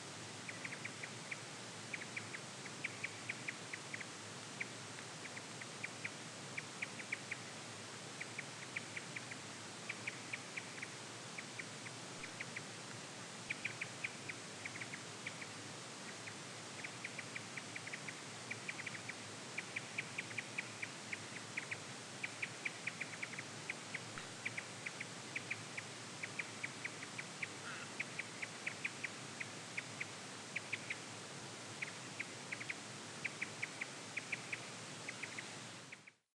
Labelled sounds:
Parrot Crossbill (Loxia pytyopsittacus)
- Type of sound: excitement call